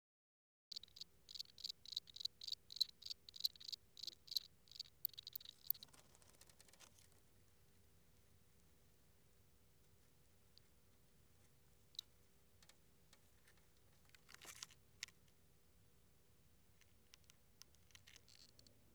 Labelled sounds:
Field Cricket (Gryllus campestris)
- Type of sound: courtship song
- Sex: male
- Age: adult
- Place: Baarn, Lage Vuursche, De Stulp, Netherlands
- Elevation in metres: 10
- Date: 1993-02-17
- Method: studio recording
- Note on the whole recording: balts, 20°C, social: mf